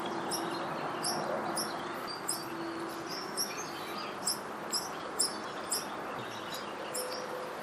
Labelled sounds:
Versicolored Emerald (Chrysuronia versicolor)
- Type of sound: call
- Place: Parque Estadual Altamiro de Moura Pacheco, Goianápolis, Goiás, Brazil
- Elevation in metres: 800
- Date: 2022-08-06 6:58